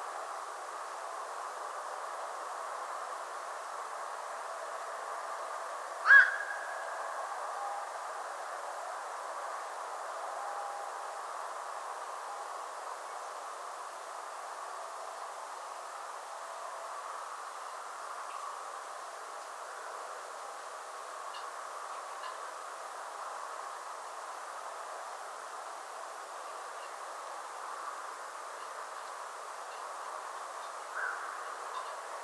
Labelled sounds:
Black-crowned Night Heron (Nycticorax nycticorax)
- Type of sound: flight call